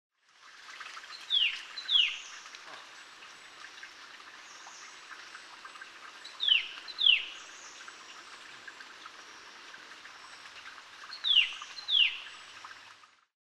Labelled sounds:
Temminck's Babbler (Pellorneum pyrrogenys)
- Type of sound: song
- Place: Mount Kinabalu lower slopes, Sabah, Borneo, Malaysia
- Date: 2017-02-06 09:00